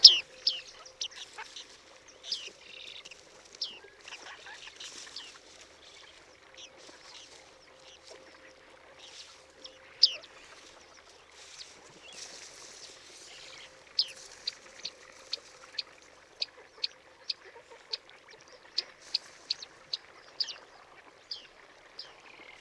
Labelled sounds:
Bearded Reedling (Panurus biarmicus)
- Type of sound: call
- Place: Durgun, Khovd, Mongolia
- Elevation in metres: 1200
- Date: 2022-09-03 09:00